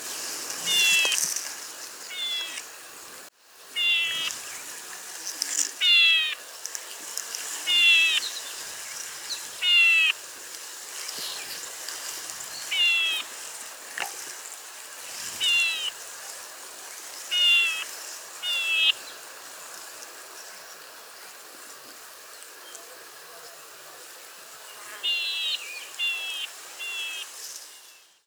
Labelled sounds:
Golden-headed Cisticola (Cisticola exilis)
- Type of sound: call
- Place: Sughandhagiry, Wayanad, Kerala, India
- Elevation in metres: 1300
- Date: 2020-03-12 09:00